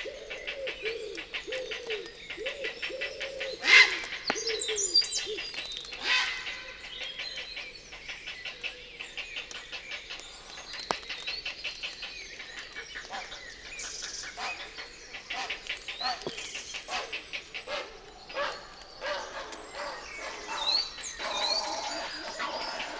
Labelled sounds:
Grey Heron (Ardea cinerea)